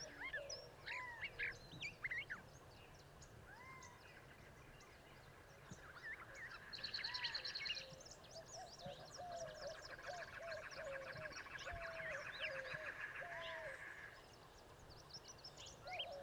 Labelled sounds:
Curve-billed Thrasher (Toxostoma curvirostre)